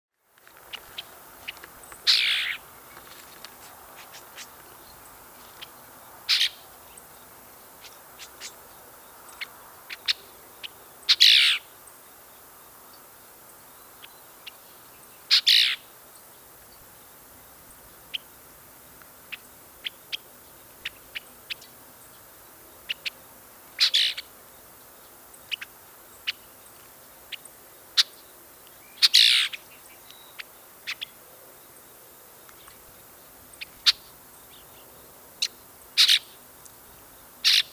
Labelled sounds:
Red-winged Blackbird (Agelaius phoeniceus)
- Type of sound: call, flight call
- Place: Tijuana Slough NWR, trail from south end of 5th street, Imperial Beach, California, United States
- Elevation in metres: 0
- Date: 2019-06-21 06:07
- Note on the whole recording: Two dozen on fence, a Cooper's Hawk is nearby and I presume the odd calls are a warning call for the hawk nearby. The Cooper's Hawk then took flight and the Red-winged Backbirds took flight also